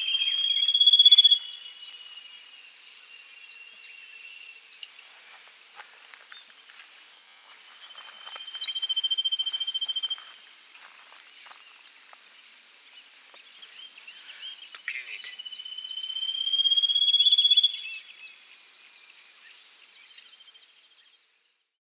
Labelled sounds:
Trilling Cisticola (Cisticola woosnami)
- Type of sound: song